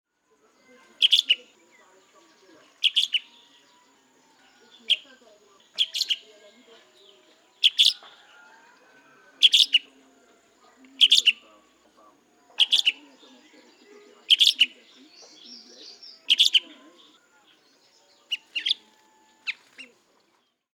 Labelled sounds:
Malagasy Bulbul (Hypsipetes madagascariensis)
- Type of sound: call
- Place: Toamasina Province; Andasibe-Mantadia National Park, Mantadia, Madagascar
- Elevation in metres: 950
- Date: 2015-10-29 06:38